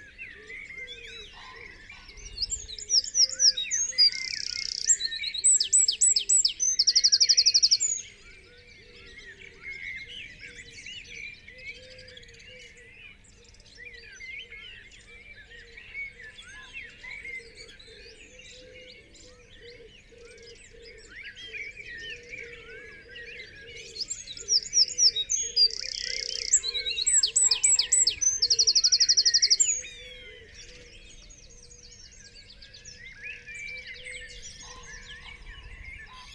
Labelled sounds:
Eurasian Wren (Troglodytes troglodytes)
- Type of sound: song